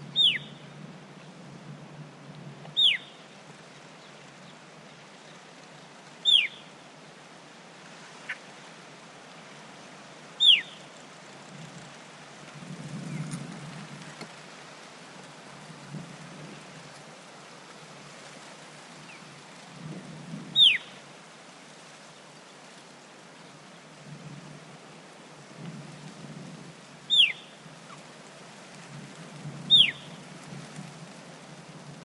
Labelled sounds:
Chopi Blackbird (Gnorimopsar chopi)
- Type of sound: call